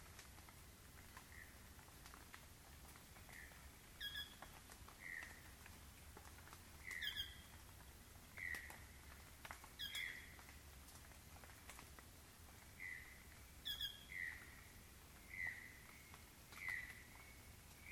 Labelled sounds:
Boa Nova Tapaculo (Scytalopus gonzagai)
- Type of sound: call
- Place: Fazenda Libertade, Boa Nova, Bahia, Brazil
- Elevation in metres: 850
- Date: 2012-07-19